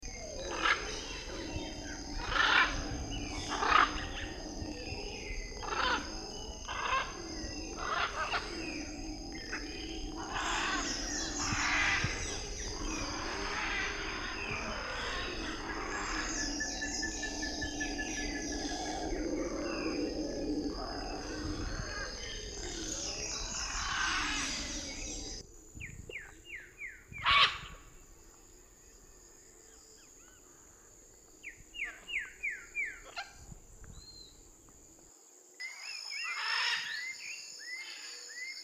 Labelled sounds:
Blue-and-yellow Macaw (Ara ararauna)
- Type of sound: call
- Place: Barba Azul Nature Reserve, Beni, Bolivia
- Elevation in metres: 150
- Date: 2021-11-15 05:39